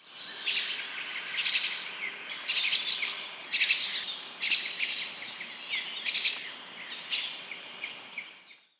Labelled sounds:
Grey-breasted Spiderhunter (Arachnothera modesta)
- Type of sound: call
- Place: Jerantut, Pahang, Malaysia
- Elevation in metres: 150
- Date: 2014-02-28 07:00